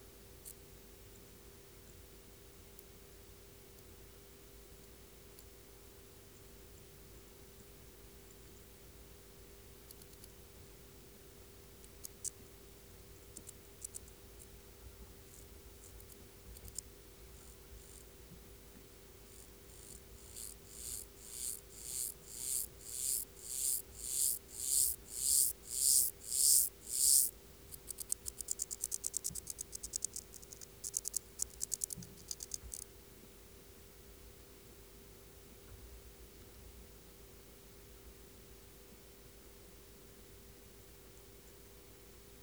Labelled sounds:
Mottled Grasshopper (Myrmeleotettix maculatus)